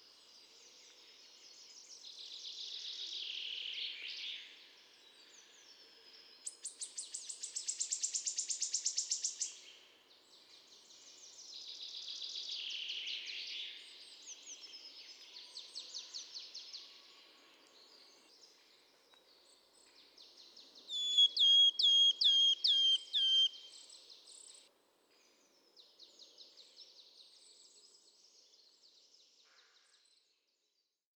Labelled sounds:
Wood Warbler (Phylloscopus sibilatrix)